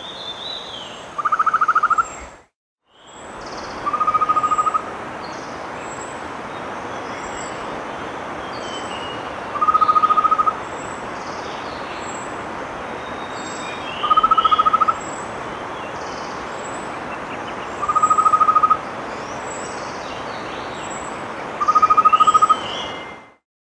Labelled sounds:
Slender-billed Scimitar Babbler (Pomatorhinus superciliaris)